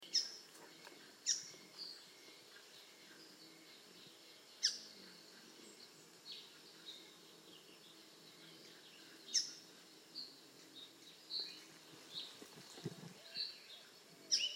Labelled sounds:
Bronzed Cowbird (Molothrus aeneus)
- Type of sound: begging call
- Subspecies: loyei
- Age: juvenile
- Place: Leslie Canyon National Wildlife Refuge, Cochise County, Arizona, United States
- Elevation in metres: 1400
- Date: 2020-08-07 06:34
- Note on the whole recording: interval shortened at 0:23; fledged juvenile with presumed "parent" Hooded Oriole